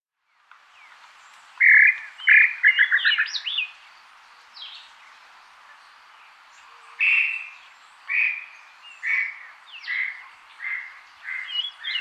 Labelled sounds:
Tataupa Tinamou (Crypturellus tataupa)
- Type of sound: song
- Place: Jaén area, Cajamarca, Peru
- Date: 2007-12-26 15:45
- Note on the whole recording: ID certainty 100%. (Archiv. tape 522 side A track 83 seq. A)